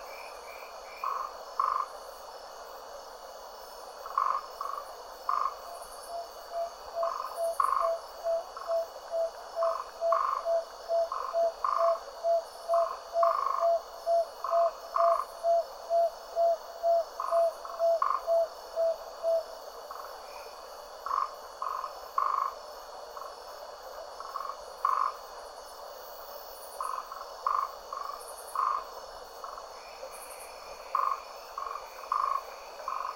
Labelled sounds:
Tawny-bellied Screech Owl (Megascops watsonii)
- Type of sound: song